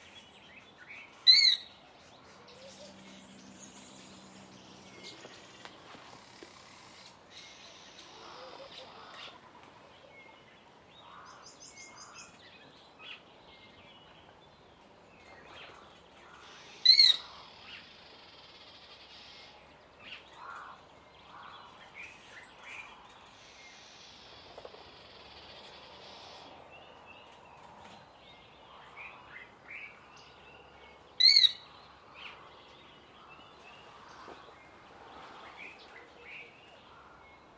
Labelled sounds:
Knysna Woodpecker (Campethera notata)
- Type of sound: call